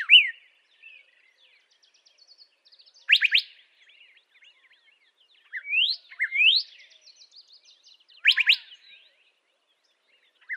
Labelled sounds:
Curve-billed Thrasher (Toxostoma curvirostre)